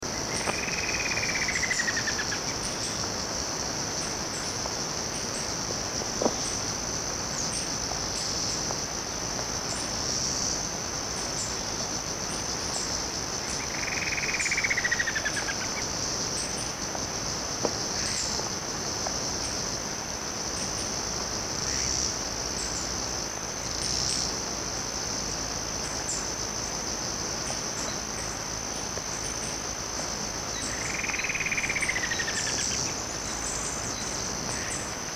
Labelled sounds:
Black-capped Antwren (Herpsilochmus atricapillus)
- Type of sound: call
- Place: Jujuy; Calilegua National Park, Argentina
- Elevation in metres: 700
- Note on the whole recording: Previously published on AVoCet as AV7987. Certainty: 100%. ID determined by: not specifically indicated; recordist normally sees birds recorded and indicates if any question; matches XC cuts. GPS: xeno-canto. could be song digitized from cassette